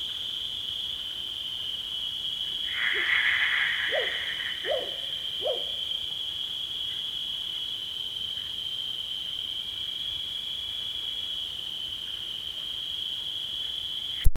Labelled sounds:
Mottled Owl (Strix virgata)